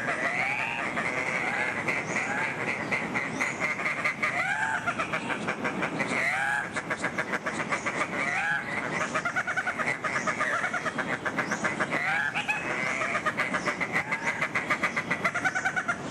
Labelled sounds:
Andean Cock-of-the-rock (Rupicola peruvianus)
- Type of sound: call